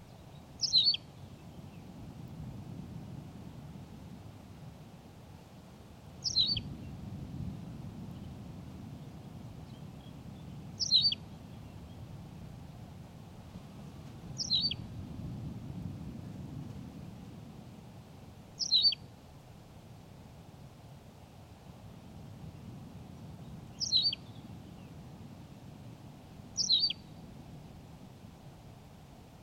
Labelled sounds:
Tawny Pipit (Anthus campestris)
- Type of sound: song